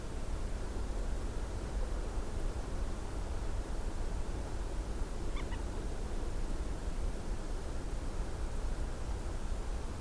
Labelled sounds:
Common Moorhen (Gallinula chloropus)
- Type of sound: nocturnal flight call
- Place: Strandcamping Groede, camping in Zeeland direct aan zee (near Groede), Sluis, Zeeland, Netherlands
- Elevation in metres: 0
- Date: 2020-10-17 04:13